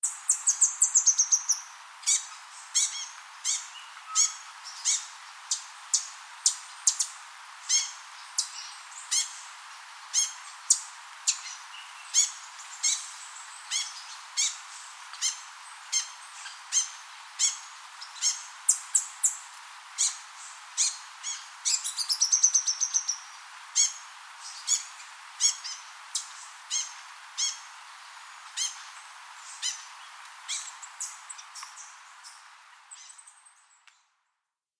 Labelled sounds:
Rufous-headed Tanager (Hemithraupis ruficapilla)
- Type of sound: call, song
- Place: Parque do Zizo, Sao Paulo State, Brazil
- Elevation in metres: 700
- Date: 2016-09-06 13:30